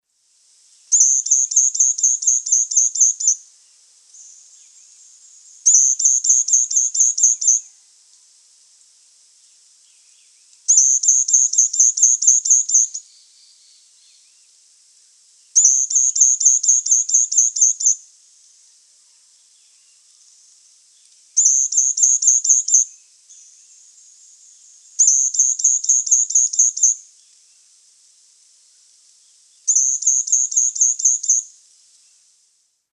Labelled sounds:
White-throated Hummingbird (Leucochloris albicollis)
- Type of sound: song
- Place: Montevideo, Uruguay
- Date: 2003-09-14